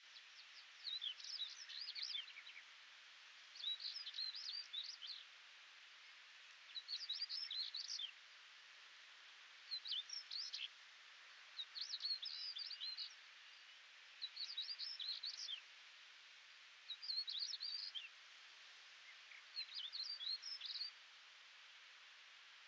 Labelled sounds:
European Stonechat (Saxicola rubicola)
- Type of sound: song
- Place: Breskens, Telpost, Netherlands
- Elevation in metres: 10
- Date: 2021-04-10 06:03